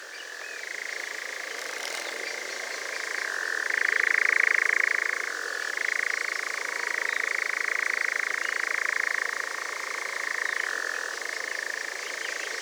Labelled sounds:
European Nightjar (Caprimulgus europaeus)
- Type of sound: song
- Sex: male
- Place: Arrondissement de Pontivy (near Campénéac), Morbihan, Bretagne, France
- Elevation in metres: 190
- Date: 2021-07-03 22:39